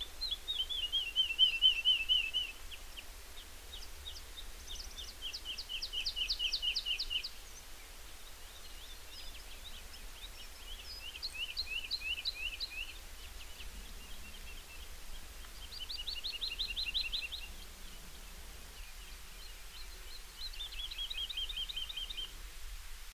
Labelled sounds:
Woodlark (Lullula arborea)
- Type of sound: song